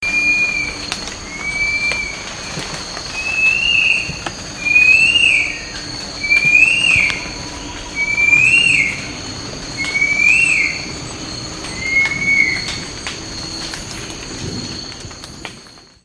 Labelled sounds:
Crested Partridge (Rollulus rouloul)
- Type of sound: call, song
- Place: Taman Negara, Pahang, Malaysia
- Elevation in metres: 100
- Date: 2017-09-02 18:00